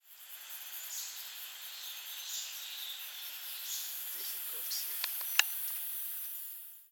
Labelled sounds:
Bernier's Vanga (Oriolia bernieri)
- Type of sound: call
- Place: Masoala National Park, Madagascar
- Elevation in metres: 20
- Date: 2012-12-12 10:00